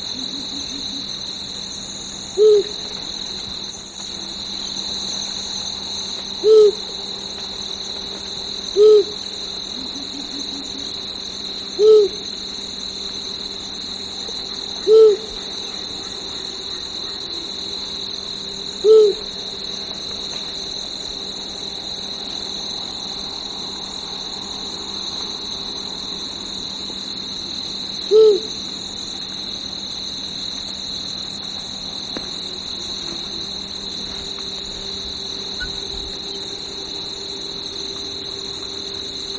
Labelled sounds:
Black-billed Coucal (Centropus bernsteini)
- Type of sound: song